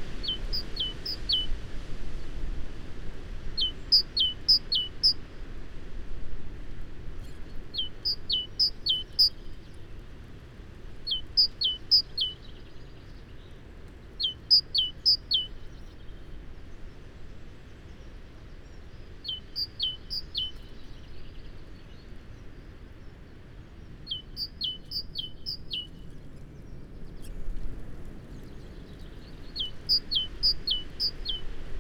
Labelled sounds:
Great Tit (Parus major)
- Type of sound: song